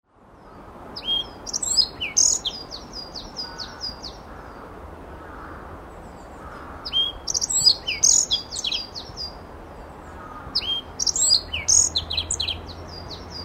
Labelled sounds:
Black-faced Bunting (Emberiza spodocephala)
- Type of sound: song
- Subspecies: personata
- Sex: male
- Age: adult
- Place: Peschanskoe, Anivskii, Sakhalin Oblast, Russian Federation
- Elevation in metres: 0
- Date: 2013-07-14 12:00